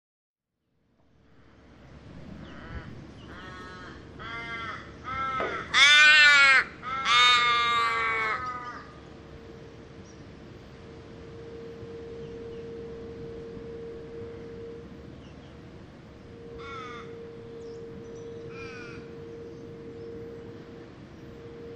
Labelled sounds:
Australian Raven (Corvus coronoides)
- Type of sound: call
- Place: Rottnest Campground, Rottnest Island, Australia
- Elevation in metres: 6
- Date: 2012-05-05 09:08
- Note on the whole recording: Recording equipment: Telinga Pro 7 Stereo Dat Mic, Sound devices 702